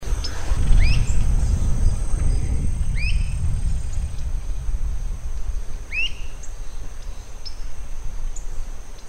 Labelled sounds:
Nutting's Flycatcher (Myiarchus nuttingi)
- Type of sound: call
- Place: Ursulo Galvan, Nayarit, Mexico
- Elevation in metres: 20
- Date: 2013-12-25 09:20
- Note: Along river wash, Thorn brush forest. Recording made with recorder marantz PMD661 and Sennheizer unidrectional ME67 microphone